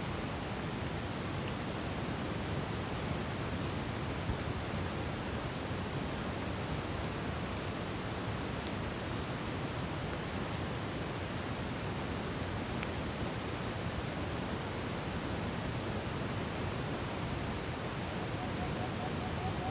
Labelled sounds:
Rufescent Screech Owl (Megascops ingens)
- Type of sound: song